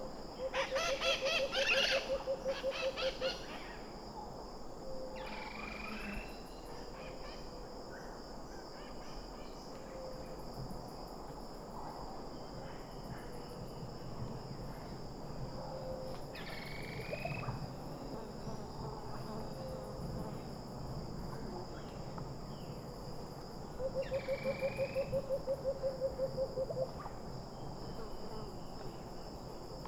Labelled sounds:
Scarlet-hooded Barbet (Eubucco tucinkae)
- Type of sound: song